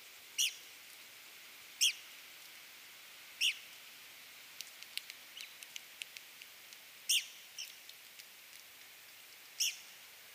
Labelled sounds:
Red-cockaded Woodpecker (Leuconotopicus borealis)